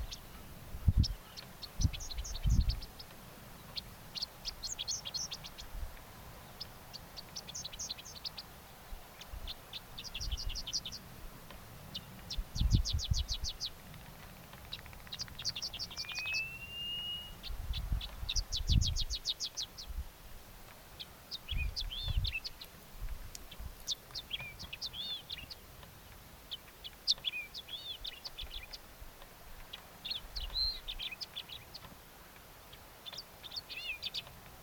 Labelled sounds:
Melodious Lark (Mirafra cheniana)
- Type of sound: call